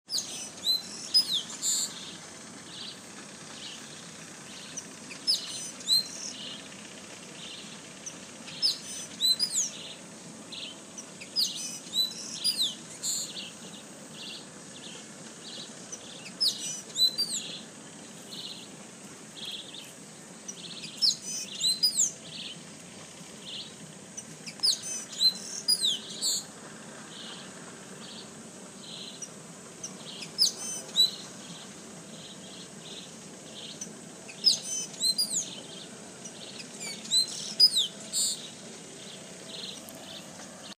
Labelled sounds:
Greyish Baywing (Agelaioides badius)
- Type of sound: song
- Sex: male
- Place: Reserva Ecológica Costanera Sur, Buenos Aires, Argentina
- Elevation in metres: 0
- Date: 2015-01-16 14:30
- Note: Bird was within about 15-20 feet of me about 10ft up in a tree